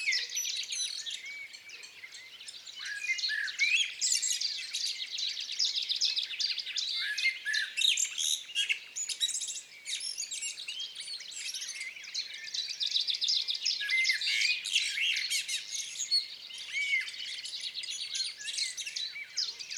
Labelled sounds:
Common Blackbird (Turdus merula)
- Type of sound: song